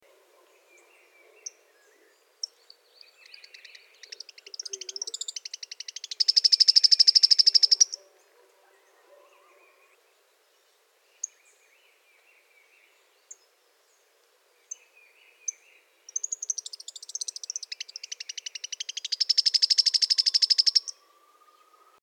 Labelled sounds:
Sharp-billed Treehunter (Heliobletus contaminatus)
- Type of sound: song?
- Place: Road just before entrance Itatiaia NP, Brazil
- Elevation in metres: 800
- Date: 2010-08-25 06:56
- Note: Nice! Sorry for me remarking 'treehunter'